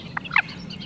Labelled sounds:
Common Moorhen (Gallinula chloropus)
- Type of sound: call
- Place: Dahme-Spreewald (near Heidesee), Brandenburg, Germany
- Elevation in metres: 40
- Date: 2018-06-28 06:40